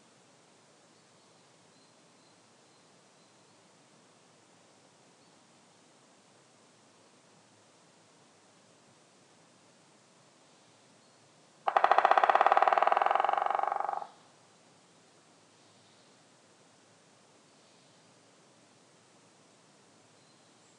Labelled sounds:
White-backed Woodpecker (Dendrocopos leucotos)
- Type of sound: drumming